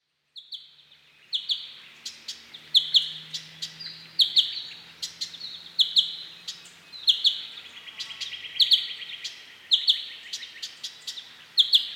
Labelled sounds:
New Holland Honeyeater (Phylidonyris novaehollandiae)
- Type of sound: call
- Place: Mount Wilson, New South Wales, Australia
- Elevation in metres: 1000
- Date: 2013-07-19 09:30